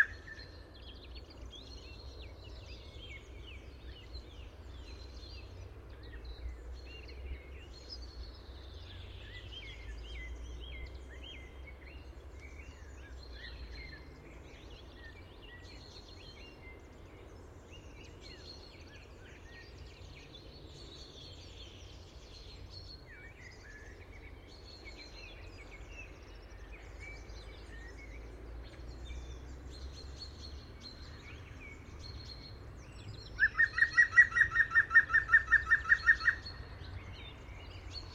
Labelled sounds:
European Green Woodpecker (Picus viridis)
- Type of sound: call